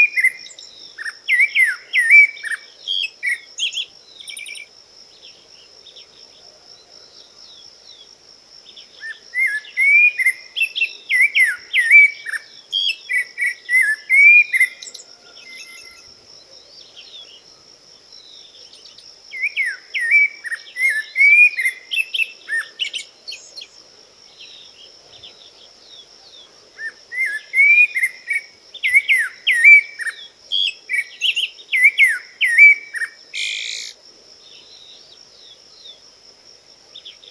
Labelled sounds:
Rufous-bellied Thrush (Turdus rufiventris)
- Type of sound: song